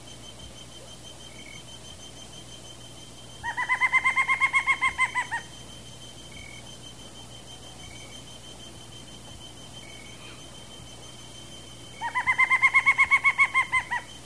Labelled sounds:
Koepcke's Screech Owl (Megascops koepckeae)
- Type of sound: song